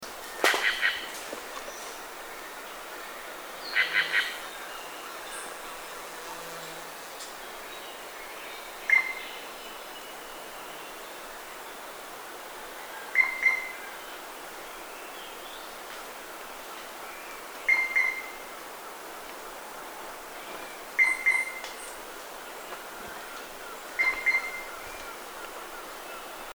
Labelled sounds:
Green Jay (Cyanocorax luxuosus)
- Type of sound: call
- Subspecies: confusus
- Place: below Quetzal Camp, El Triunfo, Chiapas, Mexico
- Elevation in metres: 1900
- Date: 2015-03-15 06:42